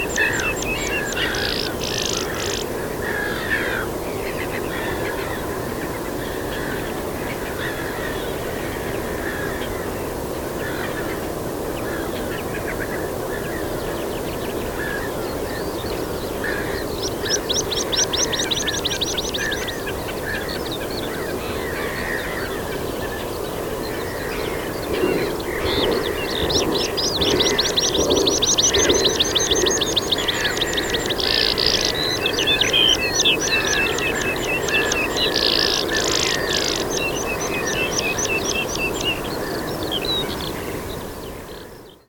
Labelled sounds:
Meadow Pipit (Anthus pratensis)
- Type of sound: song